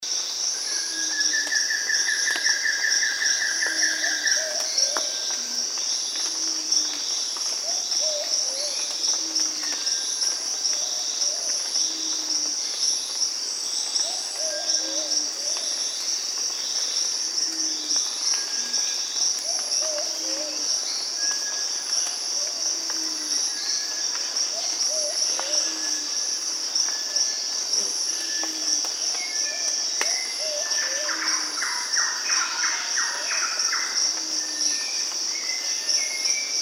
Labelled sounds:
Ruddy Quail-Dove (Geotrygon montana)
- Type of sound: song
- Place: Reserva Amazonica Lodge, Madre de Dios, Peru
- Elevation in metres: 200
- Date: 2013-12-07 05:00
- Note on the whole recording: Natural song from an unseen bird on forest floor of low terra firme forest. Just light enough to see, but color was not yet distinguishable